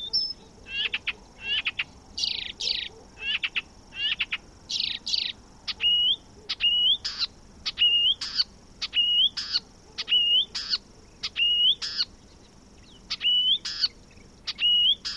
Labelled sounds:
Blyth's Reed Warbler (Acrocephalus dumetorum)
- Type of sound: song